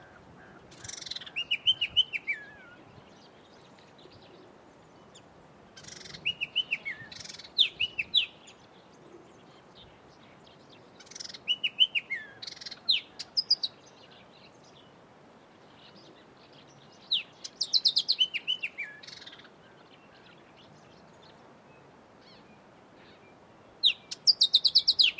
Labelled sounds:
Chestnut-vented Warbler (Curruca subcoerulea)
- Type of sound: song
- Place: Graaff-Reinet, Western District, Eastern Cape, South Africa
- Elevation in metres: 1000
- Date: 2017-09-13 11:30
- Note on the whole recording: Bird seen and heard singing while foraging in Acacia thicket near a dry drainage line